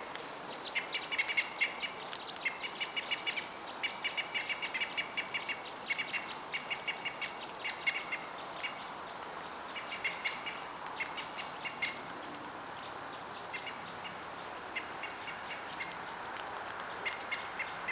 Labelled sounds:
Red Crossbill (Loxia curvirostra)